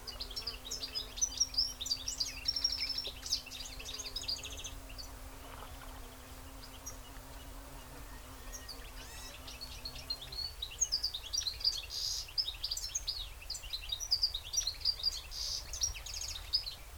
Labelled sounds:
European Goldfinch (Carduelis carduelis)